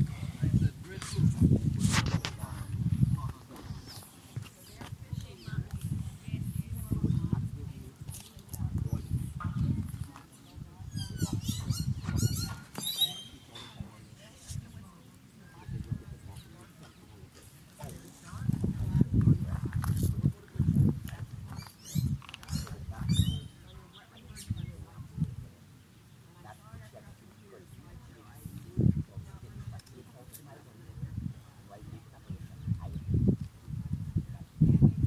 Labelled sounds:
Carib Grackle (Quiscalus lugubris)